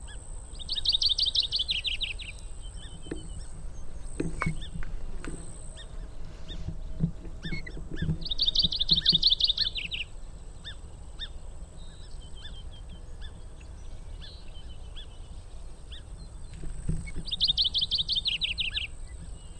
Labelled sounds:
Black-polled Yellowthroat (Geothlypis speciosa)
- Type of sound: song
- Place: San Mateo Texcalyacac, Texcalyacac, Estado de México, Mexico
- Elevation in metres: 2600
- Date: 2016-06-05 09:00